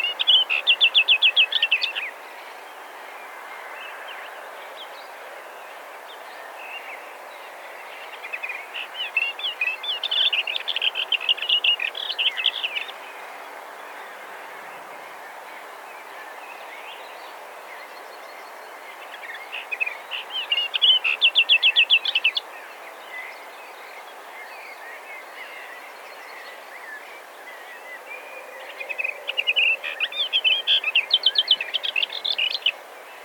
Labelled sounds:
Booted Warbler (Iduna caligata)
- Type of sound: song